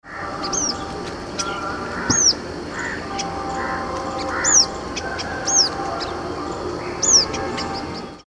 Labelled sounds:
Tawny-bellied Babbler (Dumetia hyperythra)
- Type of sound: call
- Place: devaliya lion national park, India
- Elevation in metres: 170
- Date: 2012-04-27 12:00